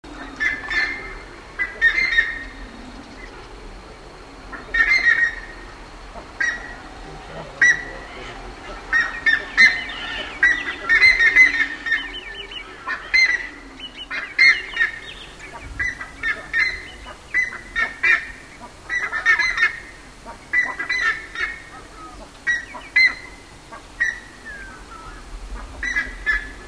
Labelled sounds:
Buff-necked Ibis (Theristicus caudatus)
- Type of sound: m call
- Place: Bolivia General location in Beni Department, Bolivia
- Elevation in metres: 125
- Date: 1999-07-24